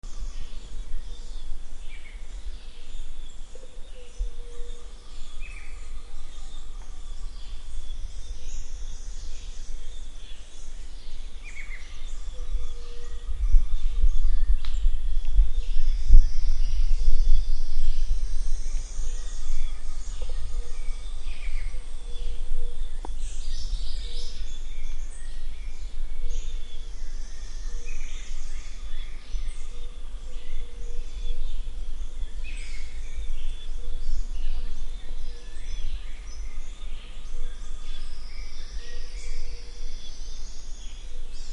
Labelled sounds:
Pale-billed Woodpecker (Campephilus guatemalensis)
- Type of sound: song
- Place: Uxpanapa road km 35, Veracruz, Mexico
- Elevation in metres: 150
- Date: 2007-06-10 14:00
- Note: also drumming